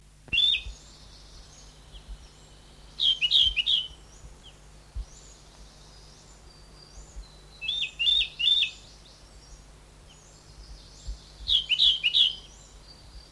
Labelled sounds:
Firethroat (Calliope pectardens)
- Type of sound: song
- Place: Wuyipeng Research Station, Wolong, Sichuan, China
- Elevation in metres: 2800
- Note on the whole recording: Previously published on AVoCet as AV5234. Certainty: 100%. ID determined by: not specifically indicated; recordist normally sees birds recorded and indicates if any question; distinctive. GPS: xeno-canto. Habitat: in bamboo. Within 1-2km of the research station along a ridge